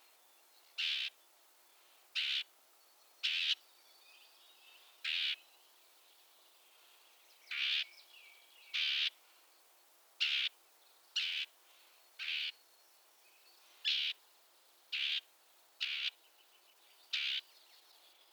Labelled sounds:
Common Whitethroat (Curruca communis)
- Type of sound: call